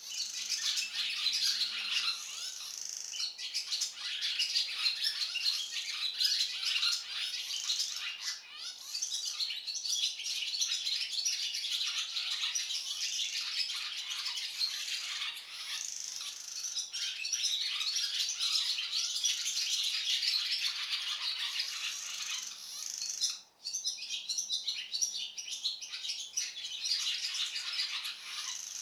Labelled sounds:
Barn Swallow (Hirundo rustica)